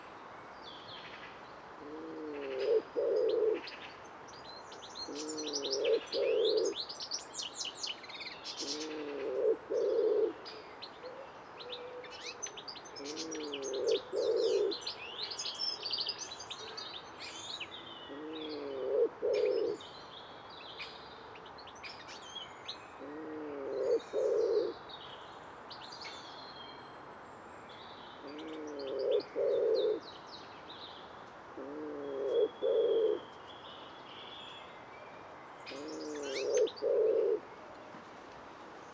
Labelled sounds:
Common Wood Pigeon (Columba palumbus)
- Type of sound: call
- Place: Dunstall Wood, Wolverhampton, United Kingdom
- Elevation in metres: 130
- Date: 2024-03-30 08:36